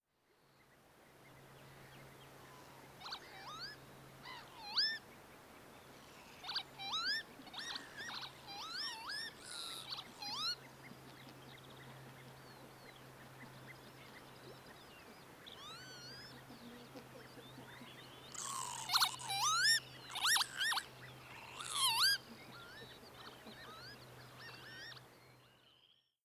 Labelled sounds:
Northern Lapwing (Vanellus vanellus)
- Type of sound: flight call
- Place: Matsalu National Park, Ridala Parish, Läänemaa, Estonia
- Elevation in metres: 0
- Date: 2019-05-07 06:30